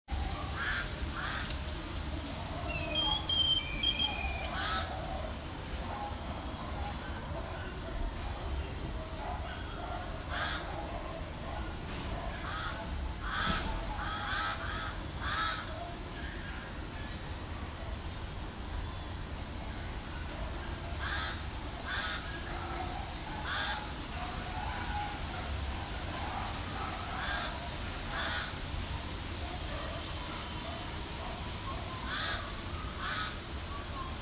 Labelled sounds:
Yellow-billed Kite (Milvus aegyptius)
- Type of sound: call
- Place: Freetown, Western Area Urban, Western Area, Sierra Leone
- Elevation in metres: 40
- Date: 2019-04-19 16:00